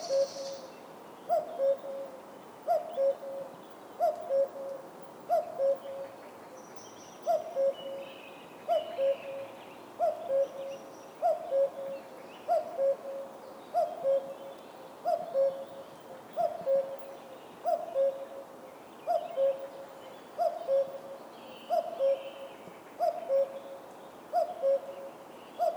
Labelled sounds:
Common Cuckoo (Cuculus canorus)
- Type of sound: song